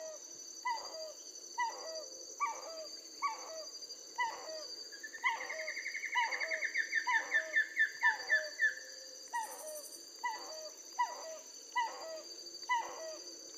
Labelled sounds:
Spix's Guan (Penelope jacquacu)
- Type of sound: call